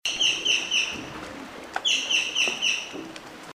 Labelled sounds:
Beach Kingfisher (Todiramphus saurophagus)
- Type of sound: call, song
- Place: Malumalu Island, Kimbe Bay, New Britain, Papua New Guinea
- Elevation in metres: 1
- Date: 2009-08-21 07:00